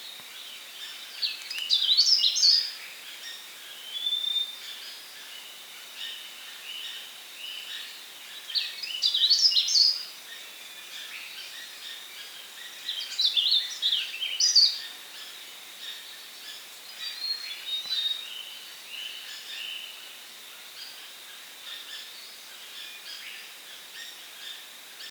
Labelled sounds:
Lompobattang Leaf Warbler (Phylloscopus sarasinorum)
- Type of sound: song